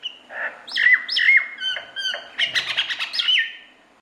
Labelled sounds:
Common Myna (Acridotheres tristis)
- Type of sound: call
- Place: Durgapur, Bardhaman, West Bengal, India
- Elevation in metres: 80
- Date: 2014-02-21 14:30